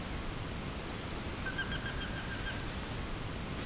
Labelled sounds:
Plumbeous Ibis (Theristicus caerulescens)
- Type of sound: call
- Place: Estrada do Balneário, PARNA Lagoa do Peixe, Mostardas, Rio Grande do Sul, Brazil
- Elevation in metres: 0
- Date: 2013-10-24 09:00
- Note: In flight over marsh